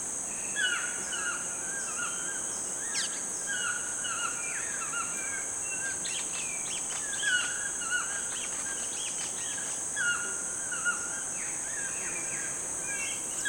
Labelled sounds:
Yellow-throated Toucan (Ramphastos ambiguus)
- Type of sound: song